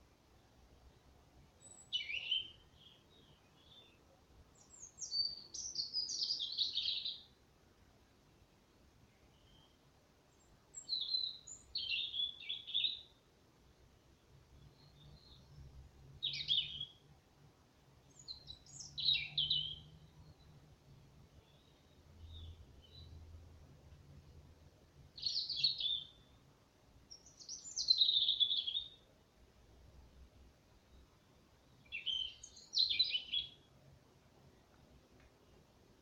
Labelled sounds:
European Robin (Erithacus rubecula)
- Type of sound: song